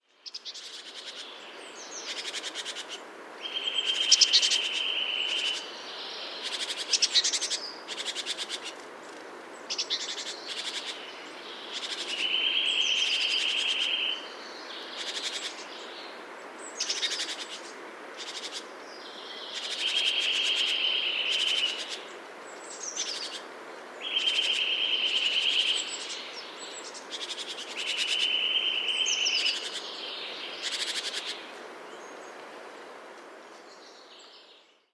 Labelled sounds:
Eurasian Nuthatch (Sitta europaea)
- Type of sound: alarm call, call
- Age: adult
- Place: Tyresta National Park, Sweden
- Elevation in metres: 70
- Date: 2021-04-04 10:30